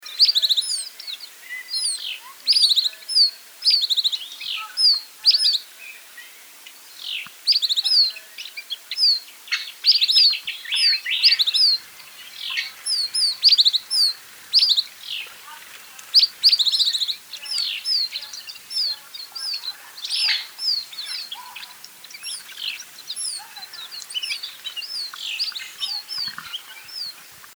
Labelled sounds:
Atlantic Canary (Serinus canaria)
- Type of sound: song
- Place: Teide NP, Tenerife, Spain
- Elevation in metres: 2100
- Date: 2016-07-30